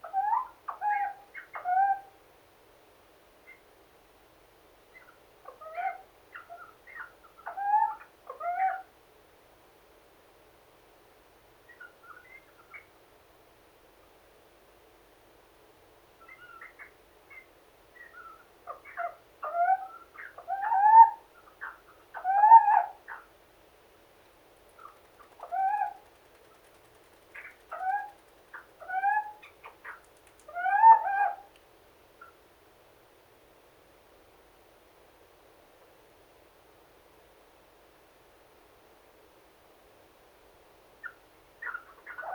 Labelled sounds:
Little Owl (Athene noctua)
- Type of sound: song